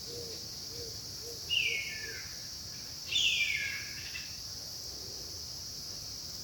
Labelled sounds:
Whistling Kite (Haliastur sphenurus)
- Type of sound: call
- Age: adult
- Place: Holmes, Darwin Municipality, Northern Territory, Australia
- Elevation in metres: 10
- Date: 2021-10-29 09:32